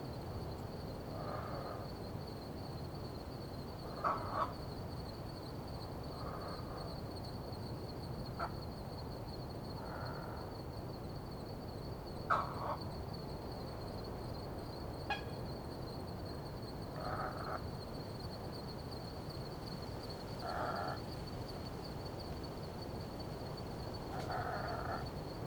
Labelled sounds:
Australian White Ibis (Threskiornis molucca)
- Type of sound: call
- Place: Meningie West, Coorong District Council, South Australia, Australia
- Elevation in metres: 10
- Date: 2022-03-12 19:30